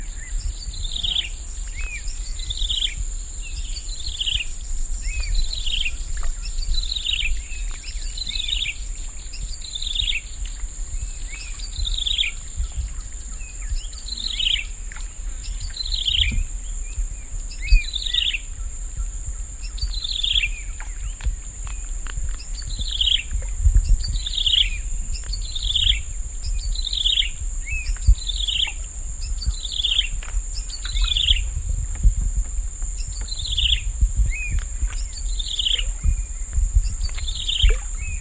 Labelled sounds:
Yellow-bellied Prinia (Prinia flaviventris)
- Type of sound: song
- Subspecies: rafflesi
- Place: Rawa Danau, Padarincang, Serang, Banten, Indonesia
- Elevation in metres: 90
- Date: 1988-09-22 09:43